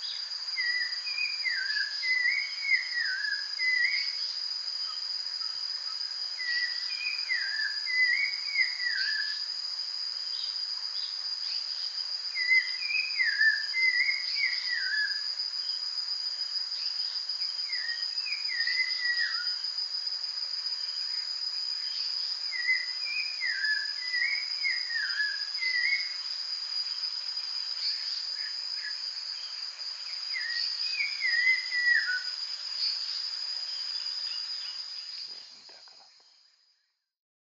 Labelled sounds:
Grey-winged Robin-Chat (Cossypha polioptera)